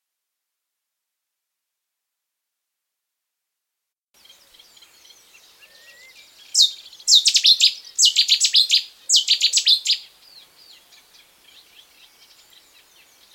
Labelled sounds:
Cetti's Warbler (Cettia cetti)
- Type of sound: song
- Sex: male
- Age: adult
- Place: Great Britain (near Holme-next-the-Sea), Norfolk, England, United Kingdom
- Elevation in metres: 0
- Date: 2020-06-16 07:30